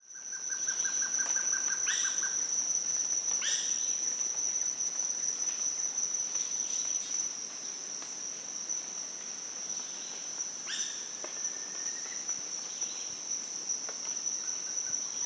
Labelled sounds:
Guianan Red Cotinga (Phoenicircus carnifex)
- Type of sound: call, song
- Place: Cabo Frio camp -- Biological Dynamics of Forest Fragments Project, Brazil
- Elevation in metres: 140
- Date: 2018-07-16 06:14